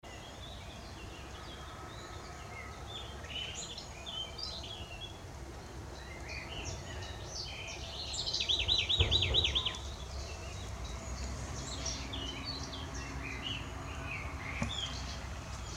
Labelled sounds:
Lesser Whitethroat (Curruca curruca)
- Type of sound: aberrant, song
- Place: Comuna Porumbacu de Jos, Județul Sibiu, Romania
- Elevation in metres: 400
- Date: 2016-04-28 14:33
- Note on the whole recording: Lesser Whitethroat type with a very particular song. The song is more close to a Desert Whitethroat or Hume's Whitethroat song